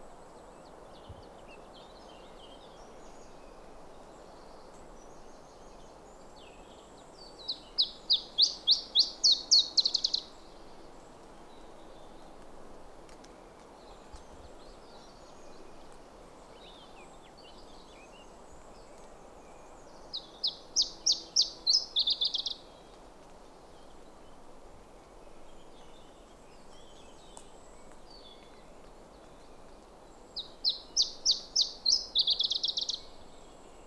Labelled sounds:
Iberian Chiffchaff (Phylloscopus ibericus)
- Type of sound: song